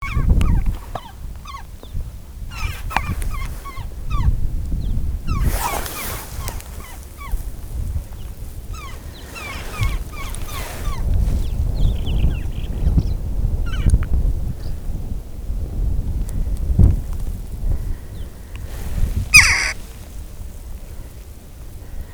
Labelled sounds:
Western Jackdaw (Coloeus monedula)
- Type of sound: call, flight call
- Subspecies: soemmerringii
- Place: Khromtau District, Aktobe, Kazakhstan
- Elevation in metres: 260
- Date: 2014-04-28 07:30